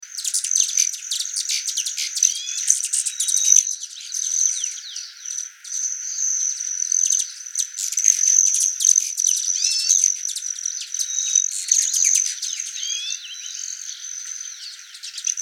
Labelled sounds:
Broad-tailed Hummingbird (Selasphorus platycercus)
- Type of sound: call
- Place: Moose Visitor Center, Jackson Co., Colorado, United States
- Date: 2007-07-09 08:20
- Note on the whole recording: calls from birds at feeders